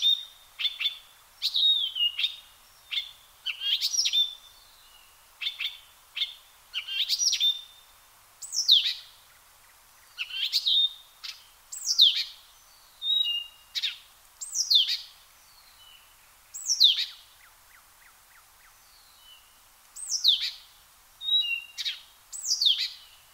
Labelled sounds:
Blyth's Reed Warbler (Acrocephalus dumetorum)